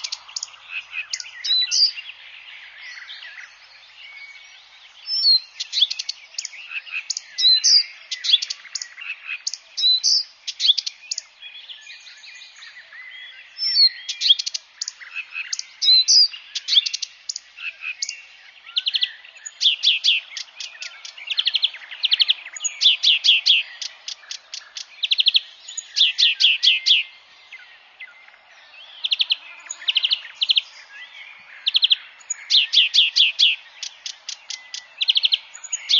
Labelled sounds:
Blyth's Reed Warbler (Acrocephalus dumetorum)